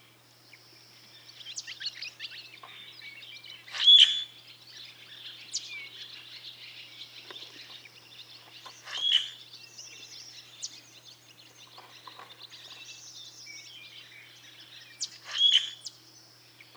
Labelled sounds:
Common Grackle (Quiscalus quiscula)
- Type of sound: song